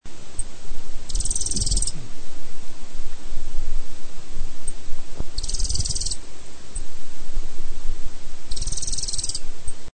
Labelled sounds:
Thorn-tailed Rayadito (Aphrastura spinicauda)
- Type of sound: song
- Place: Reserva Nacional Altos de Lircay, VII Region., Chile
- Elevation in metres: 1500
- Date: 2003-01-16 00:02